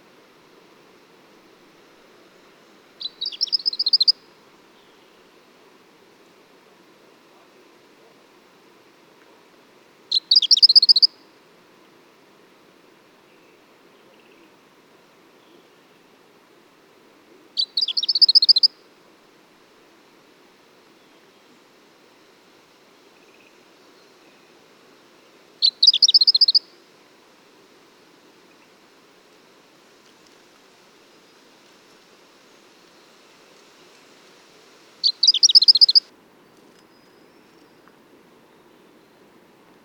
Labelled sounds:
Pink Robin (Petroica rodinogaster)
- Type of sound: song